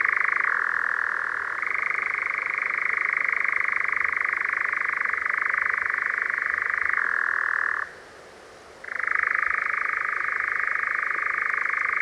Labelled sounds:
European Nightjar (Caprimulgus europaeus)
- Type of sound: song